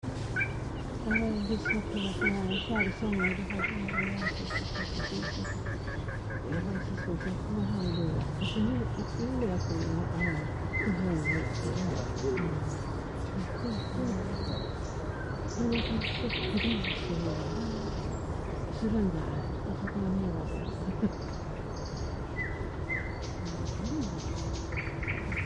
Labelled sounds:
Little Crake (Zapornia parva)
- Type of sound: song
- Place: Sigtuna, Stockholms län, Sweden
- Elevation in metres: 10
- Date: 2015-06-12 22:10